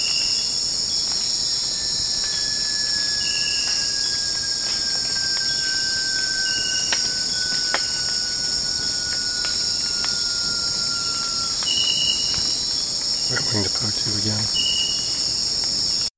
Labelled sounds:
White-winged Potoo (Nyctibius leucopterus)
- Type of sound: song
- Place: Campana, río Yarí, Colombia
- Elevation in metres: 200
- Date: 2019-08-15 18:00
- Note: This song was given in response to a whistled imitation. Same individual as XC585020